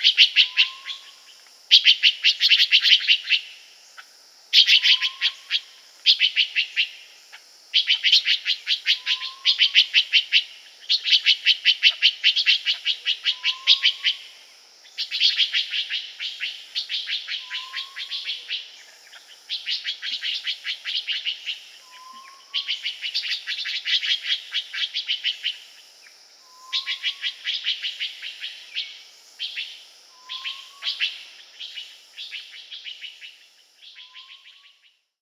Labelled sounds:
Yellow-billed Blue Magpie (Urocissa flavirostris)
- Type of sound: call